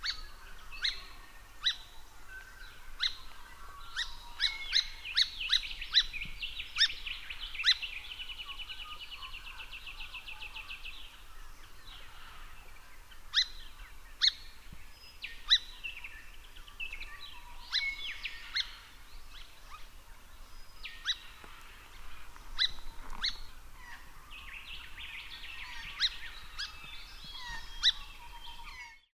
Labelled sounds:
Fuscous Honeyeater (Ptilotula fusca)
- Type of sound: call